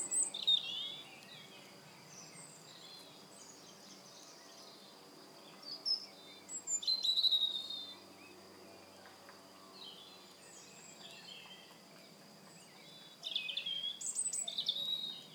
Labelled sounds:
European Robin (Erithacus rubecula)
- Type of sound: song